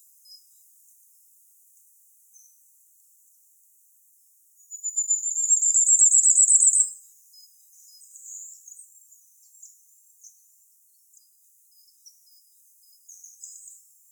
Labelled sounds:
Common Firecrest (Regulus ignicapilla)
- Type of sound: call